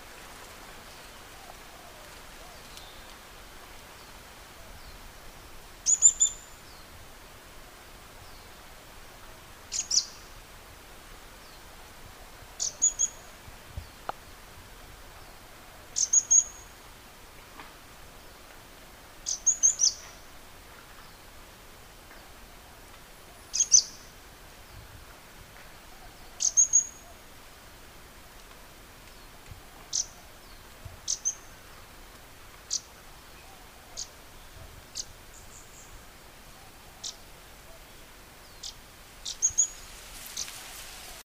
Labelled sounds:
Grey-breasted Prinia (Prinia hodgsonii)
- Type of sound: call